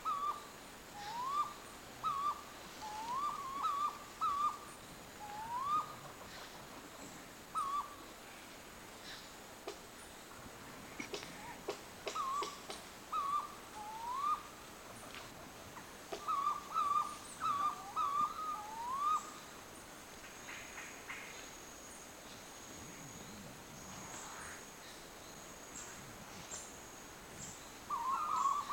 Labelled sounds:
Purple-throated Fruitcrow (Querula purpurata)